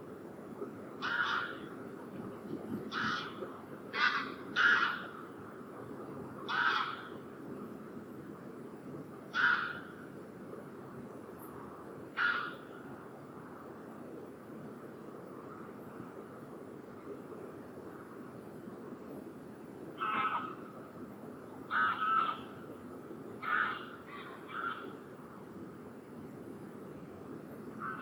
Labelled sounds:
Greylag Goose (Anser anser)
- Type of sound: flight call